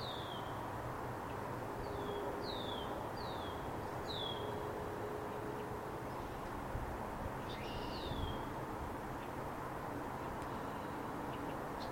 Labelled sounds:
Red-winged Blackbird (Agelaius phoeniceus)